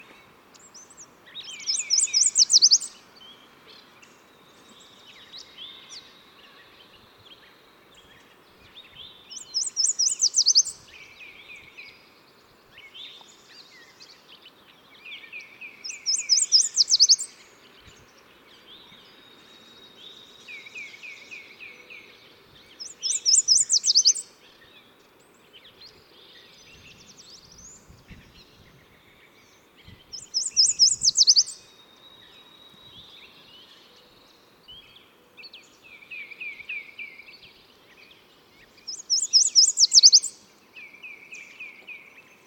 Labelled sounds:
American Yellow Warbler (Setophaga aestiva)
- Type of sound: song
- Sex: male
- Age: adult
- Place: Lancy Brook Wetlands Brookline / Mason, Hillsborough County, New Hampshire, United States
- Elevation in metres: 110
- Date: 2021-05-09 06:45